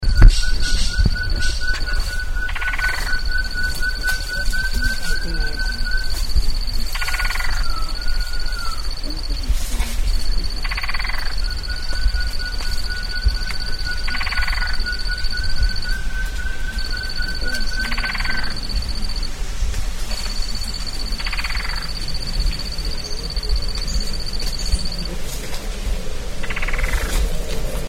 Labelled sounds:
Slaty Spinetail (Synallaxis brachyura)
- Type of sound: song
- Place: Laguna de Pedro Palo, Cundinamarca, Colombia
- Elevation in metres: 2000
- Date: 2009-08-16 08:00